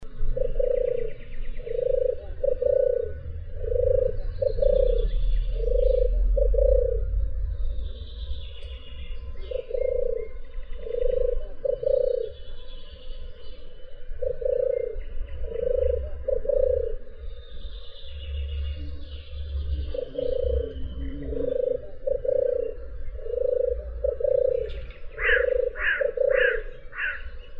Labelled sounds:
European Turtle Dove (Streptopelia turtur)
- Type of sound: song
- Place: Provaglio d'Iseo, Province of Brescia, Lombardy, Italy
- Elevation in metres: 190
- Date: 2012-05-01 9:35